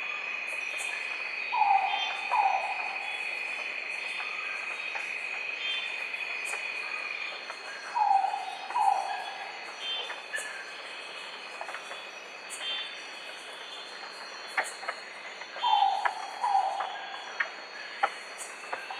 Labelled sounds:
Papuan Boobook (Ninox theomacha)
- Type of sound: song